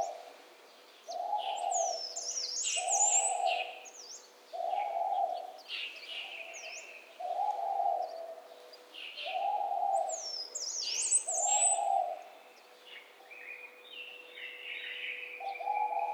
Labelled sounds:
Yellow-browed Warbler (Phylloscopus inornatus)